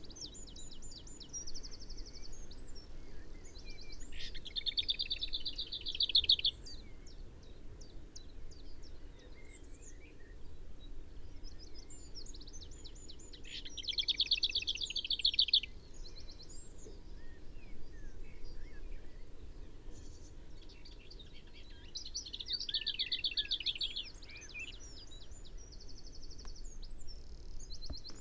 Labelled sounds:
Lesser Whitethroat (Curruca curruca)
- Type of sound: song